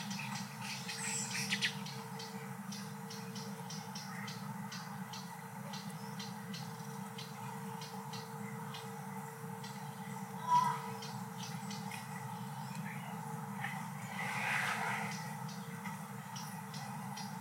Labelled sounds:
Eurasian Tree Sparrow (Passer montanus)